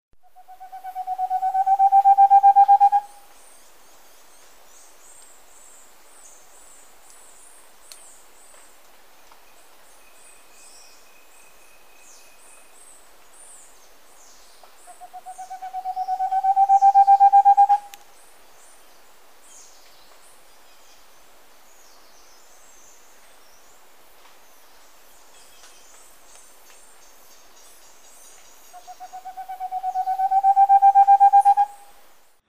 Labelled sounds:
Moustached Antpitta (Grallaria alleni)
- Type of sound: song
- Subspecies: andaquiensis
- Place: Pichincha: Reserva Maquipucuna, Ecuador
- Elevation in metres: 1950